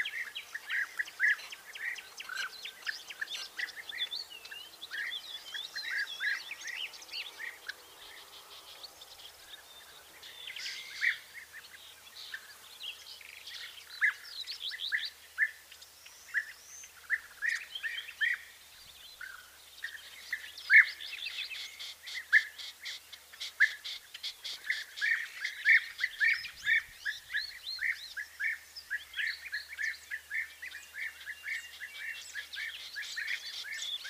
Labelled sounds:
European Bee-eater (Merops apiaster)